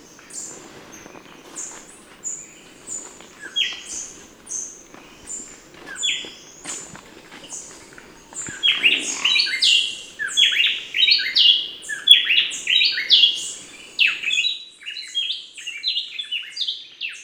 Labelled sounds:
Horned Guan (Oreophasis derbianus)